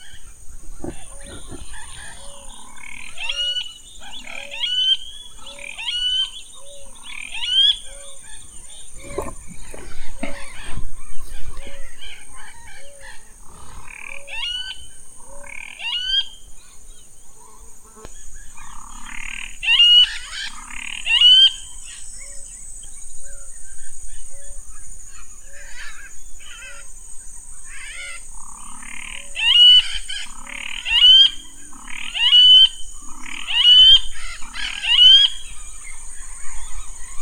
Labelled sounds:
Blackish Rail (Pardirallus nigricans)
- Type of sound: song
- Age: adult
- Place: Santa Rita do Novo Destino, Goiás, Chácara Jayrson, Brazil
- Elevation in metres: 500
- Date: 2021-01-02 7:14